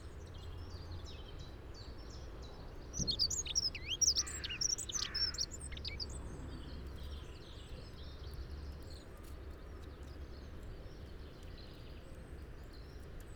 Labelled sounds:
Dunnock (Prunella modularis)
- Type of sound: song